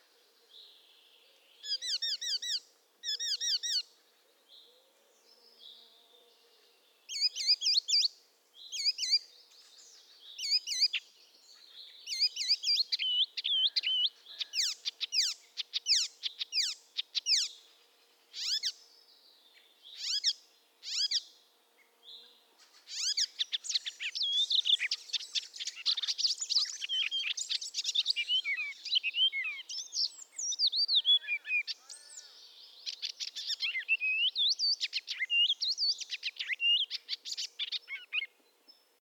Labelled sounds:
Icterine Warbler (Hippolais icterina)
- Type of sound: imitation, song, mimicry/imitation
- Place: Stora Holmsjön, Borlänge, Sweden
- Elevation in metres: 110
- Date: 2017-06-04 04:56